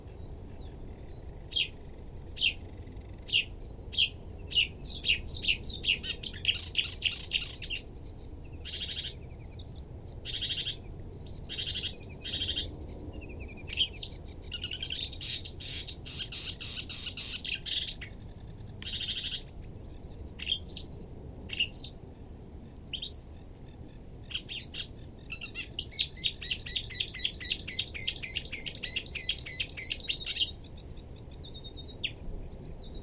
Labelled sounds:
Marsh Warbler (Acrocephalus palustris)
- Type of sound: song
- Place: Trögden, Uppsala län, Sweden
- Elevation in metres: 10
- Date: 2017-06-27 00:00
- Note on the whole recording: SNR 53dB(ISO/ITU) Obs på Artportalen